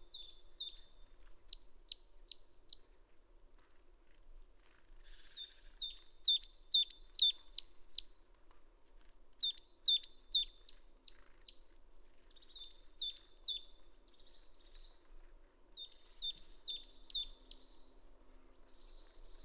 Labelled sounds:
Coal Tit (Periparus ater)
- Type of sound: song